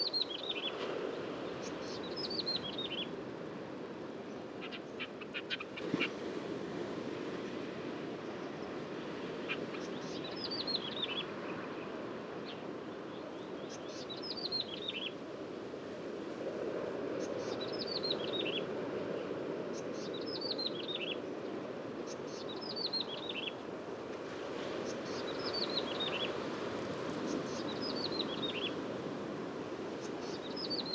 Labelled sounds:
Yellow-bellied Prinia (Prinia flaviventris)
- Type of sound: song